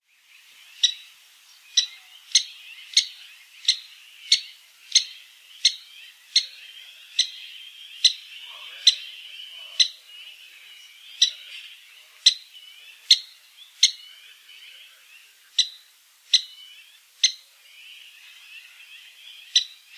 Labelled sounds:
Western Kingbird (Tyrannus verticalis)
- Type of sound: call
- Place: Mendon, Cache County, Utah, United States
- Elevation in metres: 1300
- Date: 2014-06-07 17:15